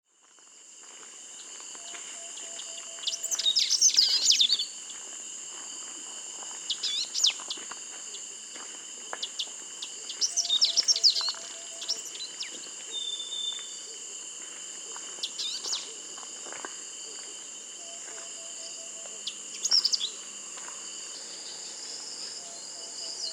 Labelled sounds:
Reichenbach's Sunbird (Anabathmis reichenbachii)
- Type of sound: call
- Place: Ankasa NR, Ghana
- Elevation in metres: 100
- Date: 2017-11-07 17:12